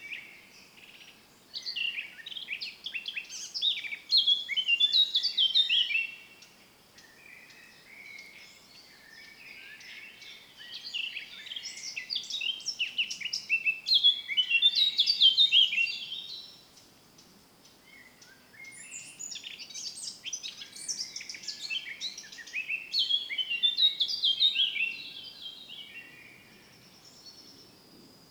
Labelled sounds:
Eurasian Blackcap (Sylvia atricapilla)